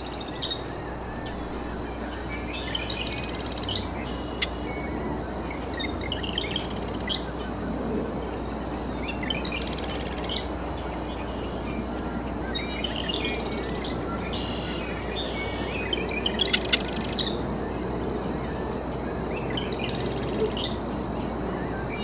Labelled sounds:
Marsh Wren (Cistothorus palustris)